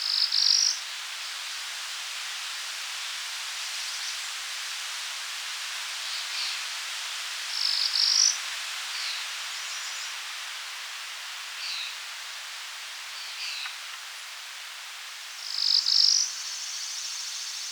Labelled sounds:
Cerulean Warbler (Setophaga cerulea)
- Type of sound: song